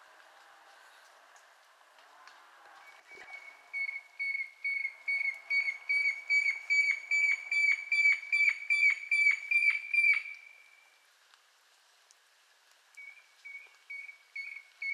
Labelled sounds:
Eared Quetzal (Euptilotis neoxenus)
- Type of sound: song